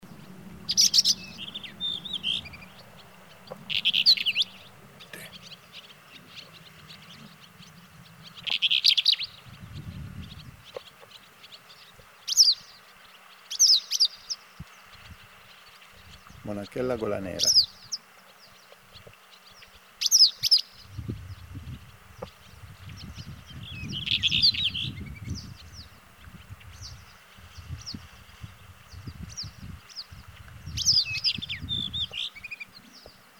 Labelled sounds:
Eastern Black-eared Wheatear (Oenanthe melanoleuca)
- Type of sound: call, song
- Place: Melagavi, Corinthia, Peloponnisos, Peloponnisos Dytiki Ellada ke Ionio, Greece
- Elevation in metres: 20
- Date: 2012-04-29 10:30